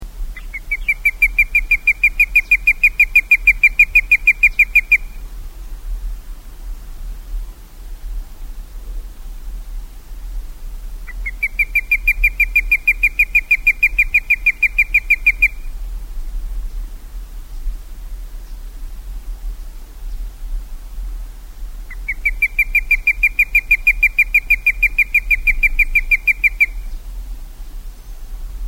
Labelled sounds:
Olive-crowned Crescentchest (Melanopareia maximiliani)
- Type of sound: song
- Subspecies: argentina
- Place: Abra del Cóndor, Serranía Huacayoj, Tarija, Bolivia
- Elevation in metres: 2650
- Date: 1994-11-06 17:00
- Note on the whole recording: After (very little) playback. On a stony slope with low shrubbery